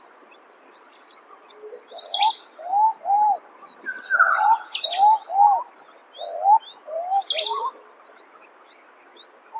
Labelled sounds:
Timor Cuckoo-Dove (Macropygia magna)
- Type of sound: song
- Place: near Foho Lulik, probably about .5 km from the main road to Indonesia and something like 5 km from the border, East Timor
- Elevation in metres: 5
- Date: 2005-05-03
- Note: Previously published on AVoCet as AV4238. Certainty: not specifically indicated; recordist normally sees birds recorded and indicates if any question; very like several XC cuts. ID determined by: 100%. GPS: Google Earth. Habitat: in mosaic forest, grassland, and ladang. 3-note call noise reduced